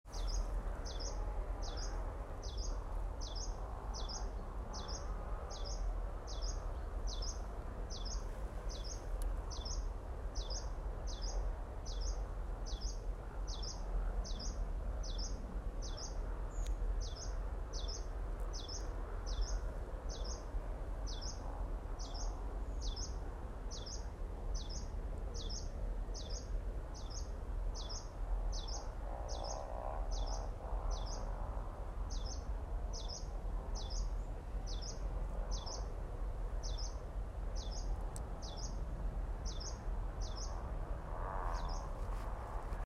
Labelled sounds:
Hume's Leaf Warbler (Phylloscopus humei)
- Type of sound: call
- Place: Arrondissement de Dunkerque (near Loon-Plage), Nord, Hauts-de-France, France
- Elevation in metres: 10
- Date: 2022-01-23 12:30